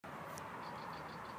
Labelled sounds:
Sardinian Warbler (Curruca melanocephala)
- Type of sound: call
- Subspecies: melanocephala
- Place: Fiume Entella, Lavagna (GE), Italy
- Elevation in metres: 10
- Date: 2016-12-17 10:30
- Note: Calling from the gardens by the river